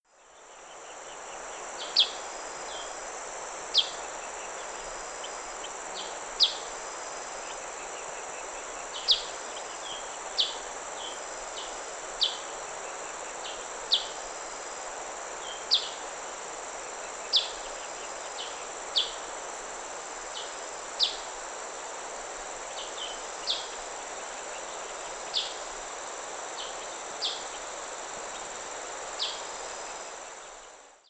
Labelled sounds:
Black-headed Bulbul (Brachypodius melanocephalos)
- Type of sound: call
- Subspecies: melanocephalos
- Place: Sarawak; Sri Aman Division, Batang Ai National Park, Lubang Baya field station, Malaysia
- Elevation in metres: 150
- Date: 2017-10-05 16:05